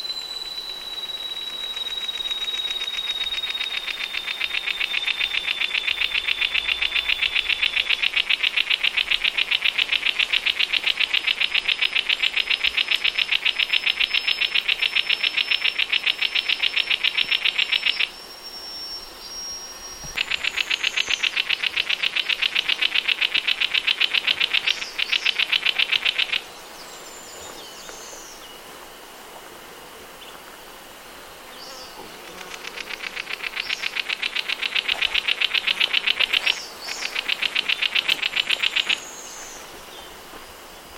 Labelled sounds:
Brown Bush Warbler (Locustella luteoventris)
- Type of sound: song